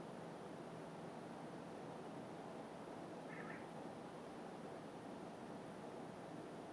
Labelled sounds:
Common Quail (Coturnix coturnix)
- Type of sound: nocturnal flight call
- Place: Reims, Marne, Grand Est, France
- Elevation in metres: 100
- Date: 2020-04-22 01:00